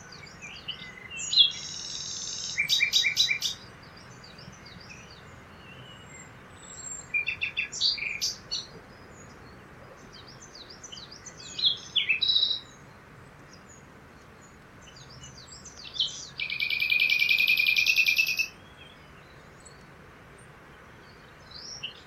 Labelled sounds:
Common Nightingale (Luscinia megarhynchos)
- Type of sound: song